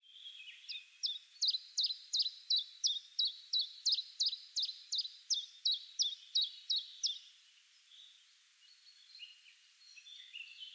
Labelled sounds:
Common Chiffchaff (Phylloscopus collybita)
- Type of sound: song
- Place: Stolowe Mts. National Park, kłodzki, Województwo dolnośląskie, Poland
- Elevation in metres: 700
- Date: 2022-07-04 06:30
- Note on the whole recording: spruce forest with lot of dead trees